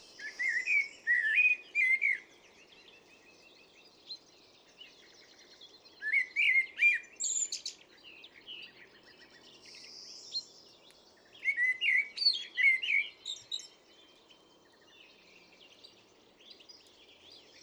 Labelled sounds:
Common Blackbird (Turdus merula)
- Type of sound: song
- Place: Arrondissement de Prades (near Arboussols), Pyrénées-Orientales, Occitanie, Marcevol, France
- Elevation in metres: 600
- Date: 2022-05-10 06:53